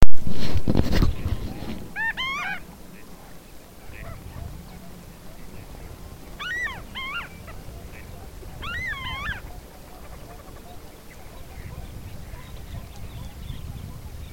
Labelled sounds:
Franklin's Gull (Leucophaeus pipixcan)
- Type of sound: call
- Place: Bosque del Apache NWR, N of Flight deck, Socorro county, NM, United States
- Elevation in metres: 1400
- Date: 2017-04-26 16:20
- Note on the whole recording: Flock of Franklin's loafing and bathing on and around mudflat islets. Warm, sunny afternoon with light wind